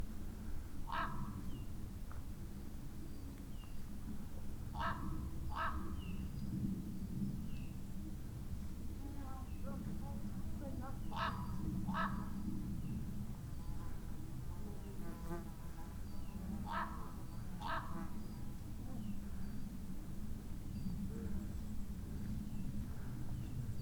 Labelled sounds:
Northern Raven (Corvus corax)
- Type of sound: call
- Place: Arrondissement de Saint-Gaudens (near Boutx), Haute-Garonne, Occitanie, France
- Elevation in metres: 1400
- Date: 2023-07-28 13:00